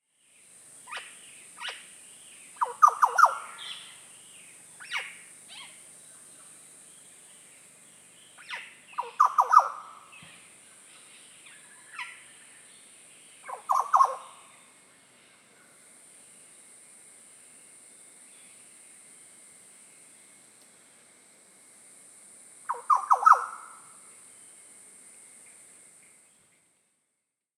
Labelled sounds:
Green Oriole (Oriolus flavocinctus)
- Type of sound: call, song
- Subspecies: flavotinctus
- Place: Cow Bay, Douglas Shire, Queensland, Australia
- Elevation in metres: 50
- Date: 2017-01-17 09:00